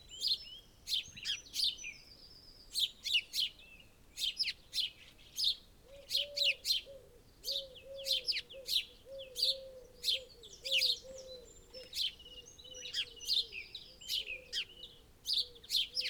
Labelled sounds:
House Sparrow (Passer domesticus)
- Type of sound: call